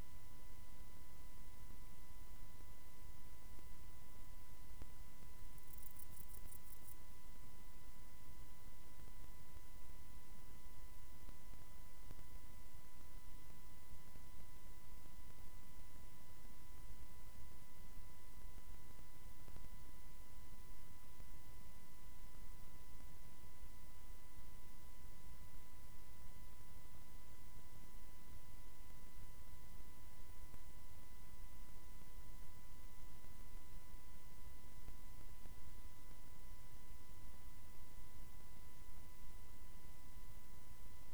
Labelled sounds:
Chorthippus binotatus
- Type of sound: calling song